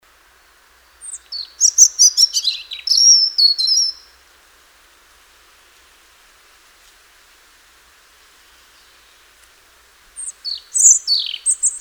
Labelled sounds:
European Robin (Erithacus rubecula)
- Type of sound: song
- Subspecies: rubecula
- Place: Rez. Jabłona, Poland
- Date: 2011-06-11 20:00